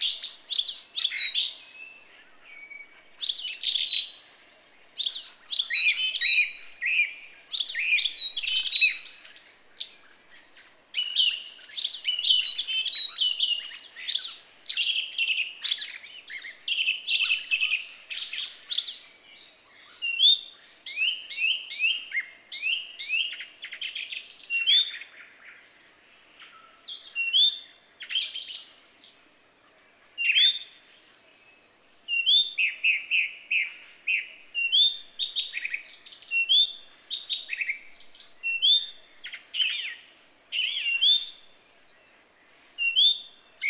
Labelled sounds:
Blyth's Reed Warbler (Acrocephalus dumetorum)